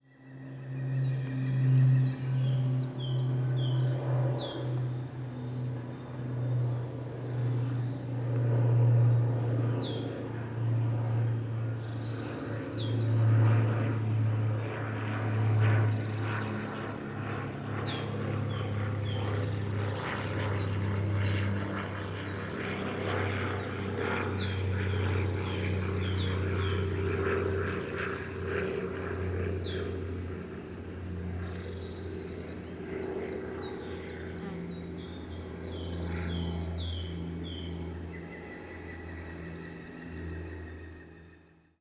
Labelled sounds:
Short-toed Treecreeper (Certhia brachydactyla)
- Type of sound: song
- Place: Naturpark Stromberg-Heuchelberg, Baden-Württemberg, Germany
- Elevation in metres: 400
- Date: 2017-04-08 14:44